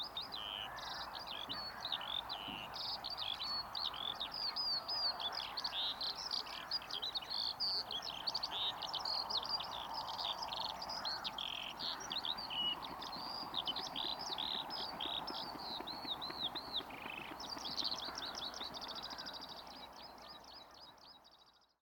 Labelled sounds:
Eurasian Skylark (Alauda arvensis)